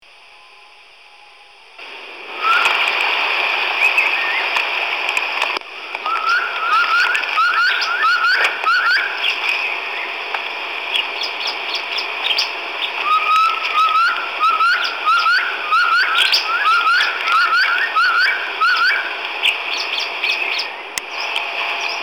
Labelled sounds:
Hill Partridge (Arborophila torqueola)
- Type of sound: song
- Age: adult
- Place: Mindat (near Ranlaung), Mindat, Chin State, Myanmar
- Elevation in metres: 2200
- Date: 2017-02-19 17:30